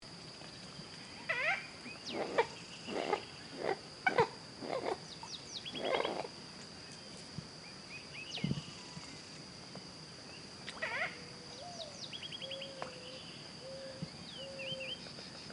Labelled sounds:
Cuban Green Woodpecker (Xiphidiopicus percussus)
- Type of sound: call
- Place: La Turba, Cienaga de Zapata, Matanzas, Cuba
- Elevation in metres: 10
- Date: 2014-12-30 07:08
- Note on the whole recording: Identification kindly provided by Andy Mitchell (thank you!). Bird hidden from sight by dense vegetation, probably in trees on edge of water-filled channel, along the La Turba bund